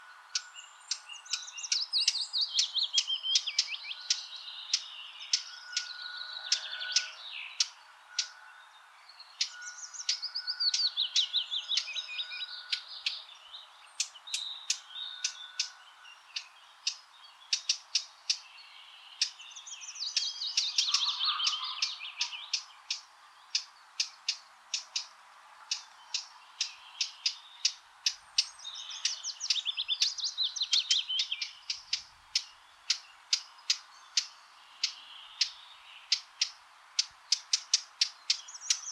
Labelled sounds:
Eurasian Wren (Troglodytes troglodytes)
- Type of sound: song
- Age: adult
- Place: Brummen, Brummen, Gelderland, Netherlands
- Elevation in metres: 20
- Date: 2019-04-18 10:30